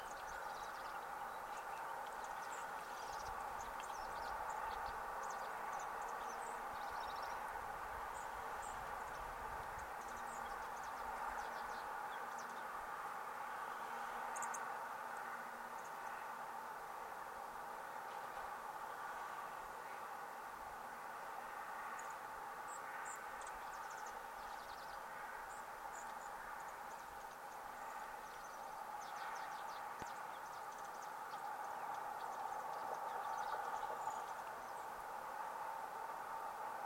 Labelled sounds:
Dark-eyed Junco (Junco hyemalis)
- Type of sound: call, song
- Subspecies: hyemalis
- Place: Yard, Croton, New York, United States
- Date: 2014-03-26 07:30
- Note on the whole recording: A small flock of birds singing and calling